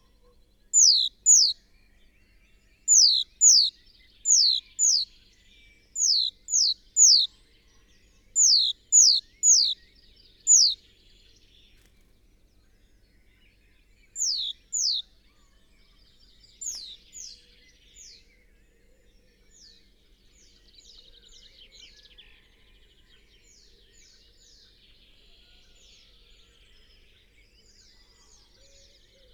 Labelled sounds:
Eurasian Blue Tit (Cyanistes caeruleus)
- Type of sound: song